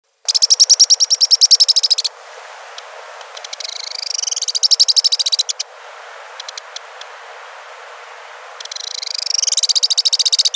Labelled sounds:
Stout-billed Cinclodes (Cinclodes excelsior)
- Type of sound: song
- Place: Mihuir Valley, 35km w of Cuenca, Azuay, Ecuador
- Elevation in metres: 3500
- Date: 1992-07-31